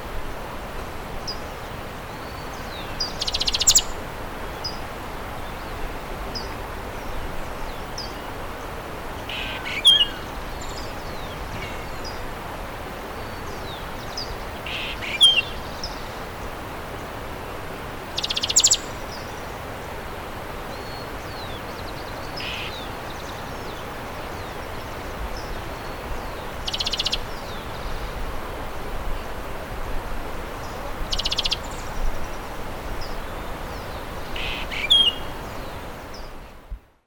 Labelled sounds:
Black-and-white Seedeater (Sporophila luctuosa)
- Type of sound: song